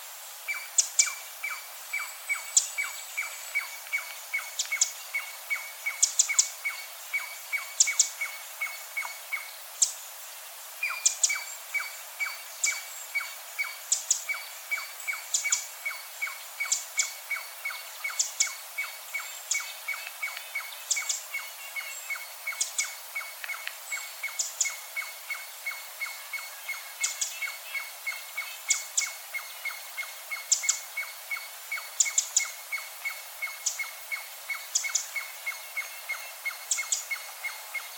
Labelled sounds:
Pacific Wren (Troglodytes pacificus)
- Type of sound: call
- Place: Raccoon Pt Rd, Orcas Island, San Juan County, Washington, United States
- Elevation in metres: 100
- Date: 2020-08-16 08:00